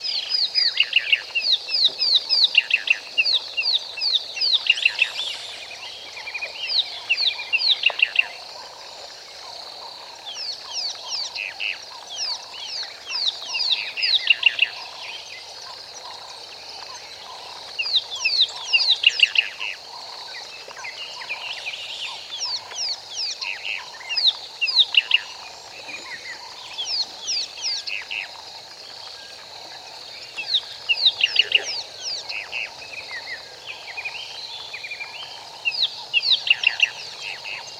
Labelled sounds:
Rattling Cisticola (Cisticola chiniana)
- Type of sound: call
- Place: Zaagkuildrift road to Kgomo-Kgomo, Gauteng, South Africa
- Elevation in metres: 1000
- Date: 2021-02-25 06:00
- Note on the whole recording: Cattle calling in background